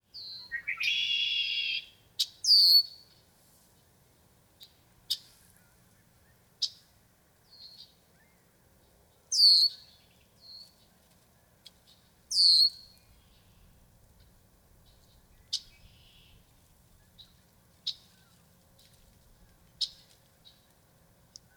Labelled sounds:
Red-winged Blackbird (Agelaius phoeniceus)
- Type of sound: call, song, subsong
- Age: adult
- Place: Toronto, Toronto Division, Ontario, Canada
- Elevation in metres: 80
- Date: 2019-03-25 18:00
- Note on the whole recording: Audio Technica AT875r. Field near water